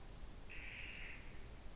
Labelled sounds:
Spotted Nutcracker (Nucifraga caryocatactes)
- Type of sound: call
- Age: adult
- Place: Les Piards, Jura, Bourgogne-Franche-Comté, France
- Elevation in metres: 950
- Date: 2019-07-10 15:30